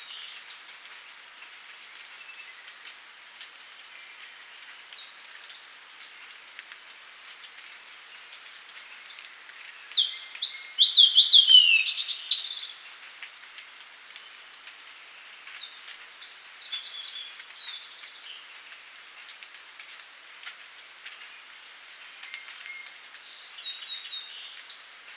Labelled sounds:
Sooty Fox Sparrow (Passerella unalaschcensis)
- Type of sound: song